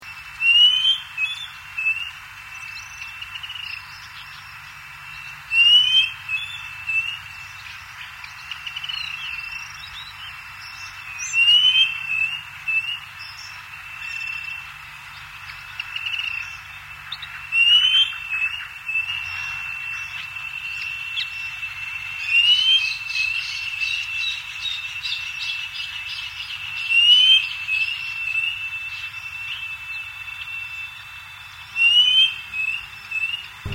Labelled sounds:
Striped Cuckoo (Tapera naevia)
- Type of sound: Song
- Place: Lomas de Arena, Santa Cruz, Bolivia
- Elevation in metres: 350
- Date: 1997-09-29 8:59
- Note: Not the normal song!